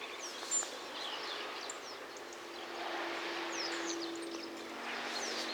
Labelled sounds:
Common Reed Bunting (Emberiza schoeniclus)
- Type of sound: aberrant, call
- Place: Héliport CROSS Gris Nez (near Audinghen), Pas-de-Calais, Hauts-de-France, France
- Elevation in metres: 50
- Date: 2021-10-16 08:00